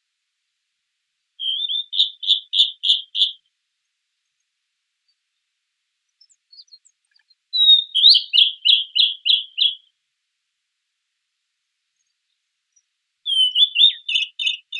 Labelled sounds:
Zappey's Flycatcher (Cyanoptila cumatilis)
- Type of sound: song